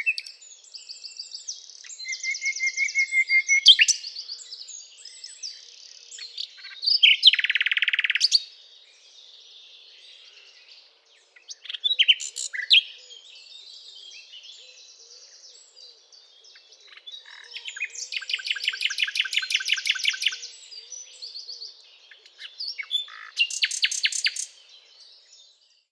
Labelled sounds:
Common Nightingale (Luscinia megarhynchos)
- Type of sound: song